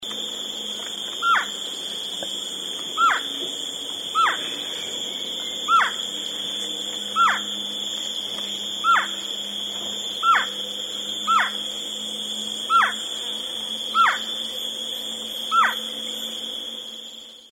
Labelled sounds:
Amazonian Antshrike (Thamnophilus amazonicus)
- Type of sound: call
- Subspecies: cinereiceps
- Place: São Gabriel da Cachoeira, Amazonas, Brazil
- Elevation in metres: 70
- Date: 1998-12-21 17:05
- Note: Left bank of rio Negro. Terra firme forest edge